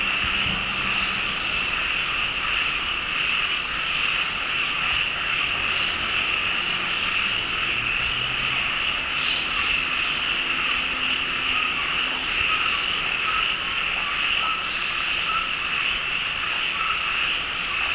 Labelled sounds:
Collared Scops Owl (Otus lettia)